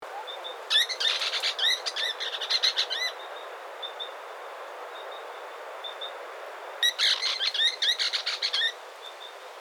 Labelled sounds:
Great Elaenia (Elaenia dayi)
- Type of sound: duet, song
- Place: Cerro Roraima base camp, Bolivar, Venezuela
- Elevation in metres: 2200
- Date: 2008-07-02 15:00
- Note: song duet in response to playback of XC 22132